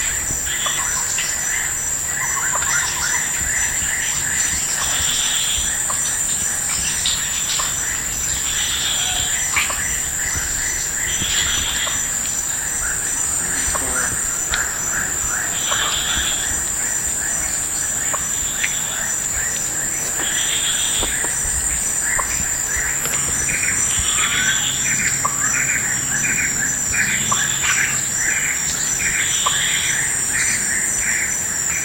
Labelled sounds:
Chestnut-breasted Malkoha (Phaenicophaeus curvirostris)
- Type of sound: call
- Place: Lower Kinabatangan River, Sabah, Borneo, Malaysia
- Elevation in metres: 10
- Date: 2013-08-21 08:00
- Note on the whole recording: Soft clucking sounds, many were seen along the river here but not the one making this call